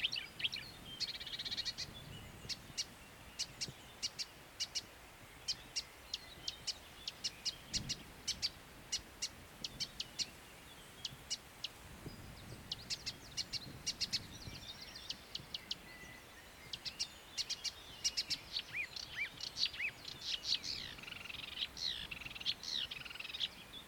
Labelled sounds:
Marsh Warbler (Acrocephalus palustris)
- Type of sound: song